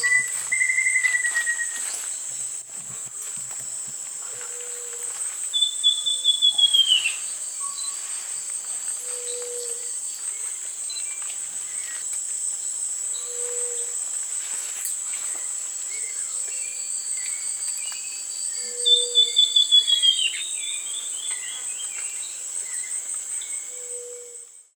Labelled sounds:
Southern Chestnut-tailed Antbird (Sciaphylax hemimelaena)
- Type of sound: song